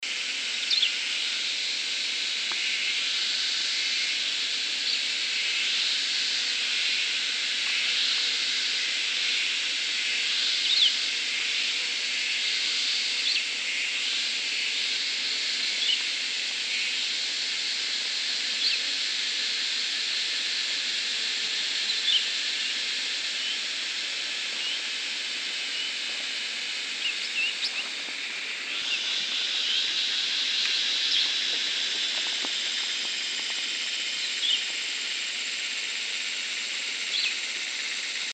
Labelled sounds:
Bornean Leafbird (Chloropsis kinabaluensis)
- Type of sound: song
- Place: Bakalalan-Bario Rd, Sarawak, Indonesia
- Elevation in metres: 1150
- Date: 2014-04-15 13:26